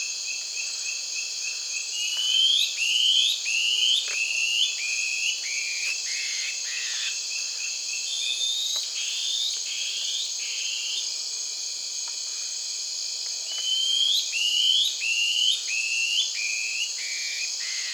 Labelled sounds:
White-throated Antbird (Oneillornis salvini)
- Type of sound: song
- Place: Reserva Natural Palmarí, Rio Javarí, AM, Brazil
- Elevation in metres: 80
- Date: 2020-10-20 07:00